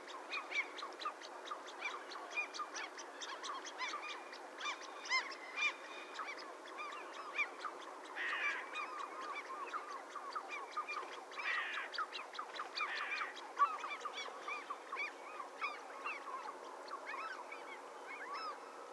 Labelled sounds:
Common Shelduck (Tadorna tadorna)
- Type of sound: call